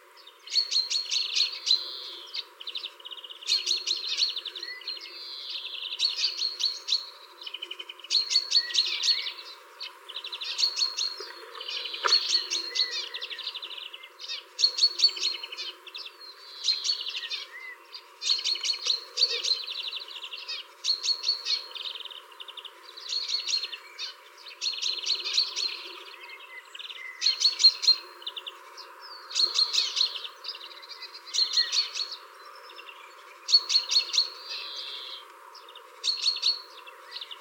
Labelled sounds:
European Greenfinch (Chloris chloris)